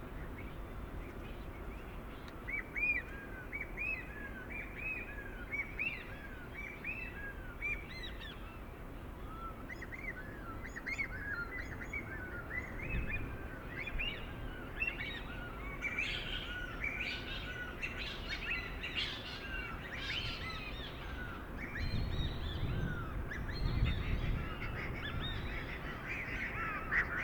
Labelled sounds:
Boyd's Shearwater (Puffinus boydi)